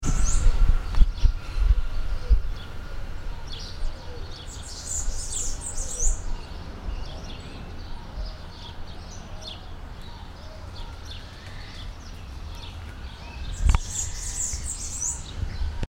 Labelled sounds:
Bananaquit (Coereba flaveola)
- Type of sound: call
- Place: Iporá, State of Goiás, Brazil
- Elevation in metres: 600
- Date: 2019-07-05 09:09
- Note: In a square with Erika C. Soares Valadão (UEG/PPGAS Morrinhos) and Gabriela A. Marçal Franco